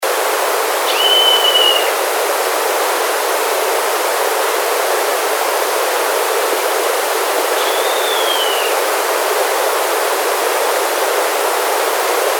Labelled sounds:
Striated Earthcreeper (Geocerthia serrana)
- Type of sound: call
- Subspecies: serrana
- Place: Lima: near Laguna Guengue Chico above Quichas, Peru
- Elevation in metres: 4100
- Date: 1987-02-25
- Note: Polylepis woodland